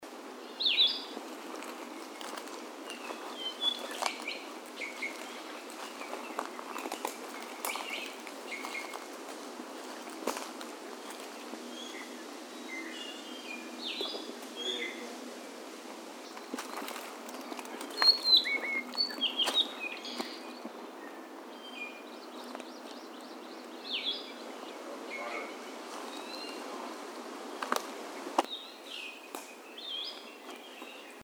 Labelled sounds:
Akiapolaau (Hemignathus wilsoni)
- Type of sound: call
- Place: Pu'u O'o trail, E slope Mauna Kea, Hawai'i (Big Is), HA, United States
- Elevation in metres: 1750
- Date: 2008-03-24 13:30
- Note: Natural call from male while foraging in mid and understory of Koa woodland. Sounds very Vireo-like